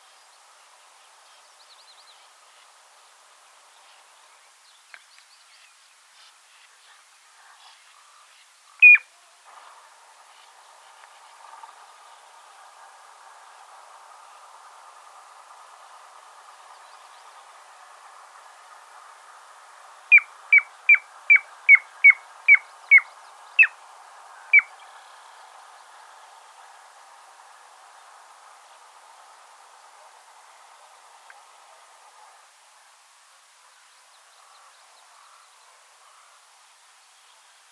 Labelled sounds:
Piping Plover (Charadrius melodus)
- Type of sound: call